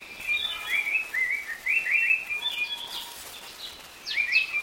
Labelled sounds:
Yellow-browed Bulbul (Acritillas indica)
- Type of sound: call, song
- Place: Kandy, Sri Lanka
- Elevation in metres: 600
- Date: 2014-12-11 10:00